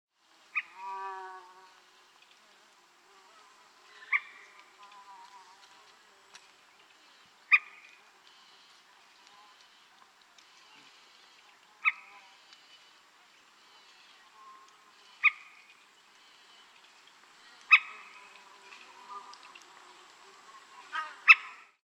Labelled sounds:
Pompadour Cotinga (Xipholena punicea)